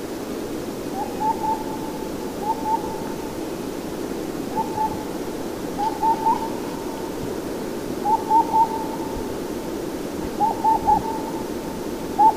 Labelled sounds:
Boreal Owl (Aegolius funereus)
- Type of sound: song